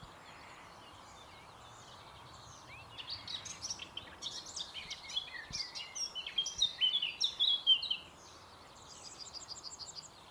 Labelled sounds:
Eurasian Blackcap (Sylvia atricapilla)
- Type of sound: song